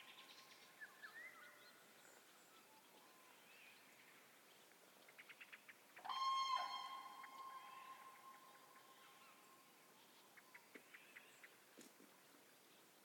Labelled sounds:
Common Crane (Grus grus)
- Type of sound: duet